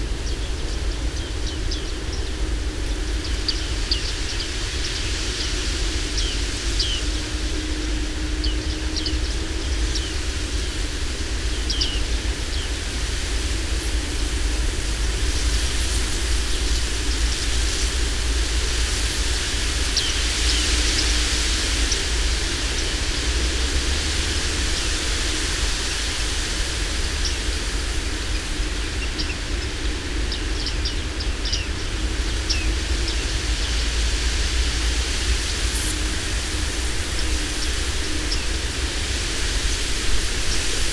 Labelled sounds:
Bearded Reedling (Panurus biarmicus)
- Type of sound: call